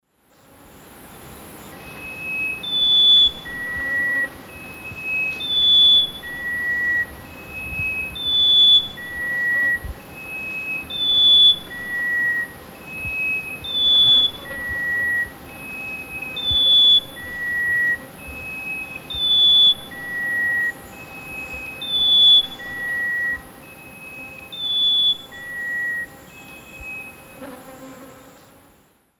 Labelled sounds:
Chestnut-breasted Wren (Cyphorhinus thoracicus)
- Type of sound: song
- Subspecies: dichrous
- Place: Napo: 3 km NW Guagua Sumaco, Ecuador
- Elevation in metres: 1260
- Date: 1994-09-25